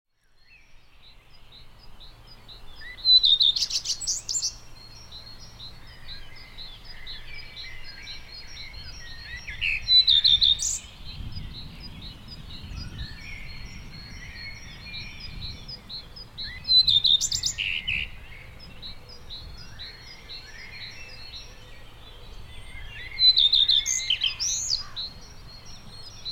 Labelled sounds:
Common Redstart (Phoenicurus phoenicurus)
- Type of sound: song
- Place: Margencel, Jouvernex (Haute-Savoie), France
- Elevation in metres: 460
- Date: 2013-05-09